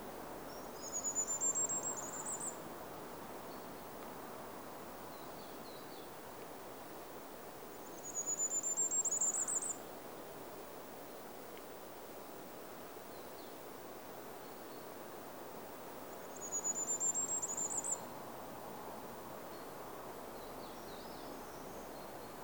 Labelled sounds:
Goldcrest (Regulus regulus)
- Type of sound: song
- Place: Arrondissement d'Alès (near Génolhac), Gard, Occitanie, France
- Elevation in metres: 1100
- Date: 2023-04-08 14:00